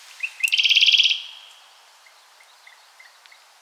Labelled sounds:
Radde's Warbler (Phylloscopus schwarzi)
- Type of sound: song
- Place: Irkutsky District, Irkutsk Oblast, Russian Federation
- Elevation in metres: 550
- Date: 2019-06-16 18:00